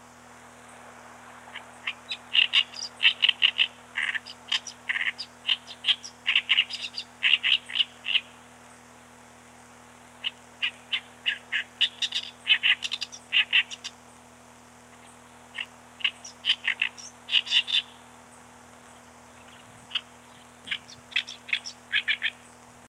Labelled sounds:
Oriental Reed Warbler (Acrocephalus orientalis)
- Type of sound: song